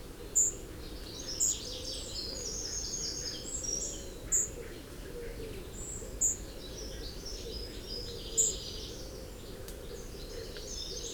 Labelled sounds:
Spotted Flycatcher (Muscicapa striata)